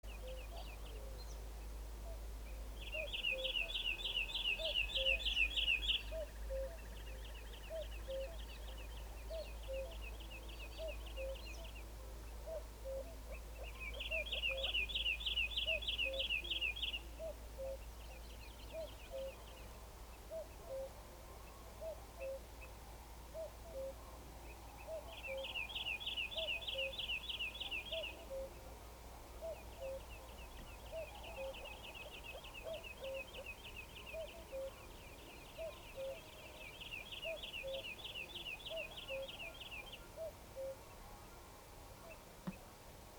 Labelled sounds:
Wood Sandpiper (Tringa glareola)
- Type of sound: song
- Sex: male
- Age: adult
- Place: Purovsky District, Yamalo-Nenetskiy, Russian Federation
- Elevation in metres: 110
- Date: 2018-06-09 20:00